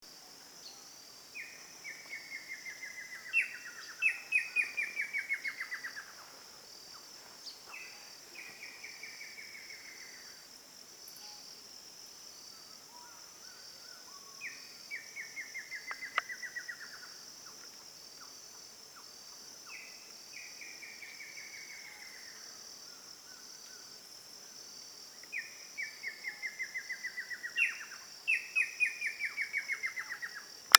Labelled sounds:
White-lined Antbird (Myrmoborus lophotes)
- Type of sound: song
- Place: Rio Branco, State of Acre, Brazil
- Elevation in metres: 200
- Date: 2015-07-23 08:23
- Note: Recorded in the "Ramal do Noca" a vicinal of Transacreana road, east of Acre, Brazil